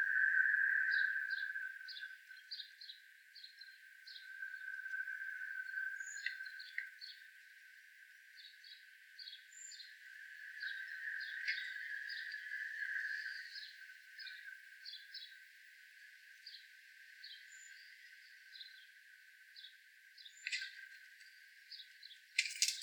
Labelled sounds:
Eurasian Tree Sparrow (Passer montanus)
- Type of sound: song